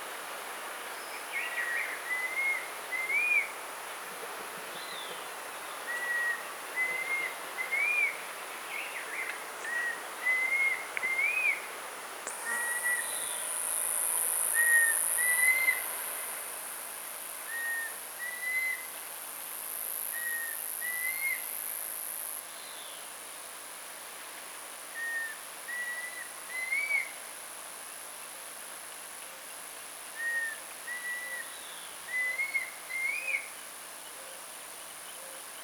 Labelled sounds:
Cinnamon Attila (Attila cinnamomeus)
- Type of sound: song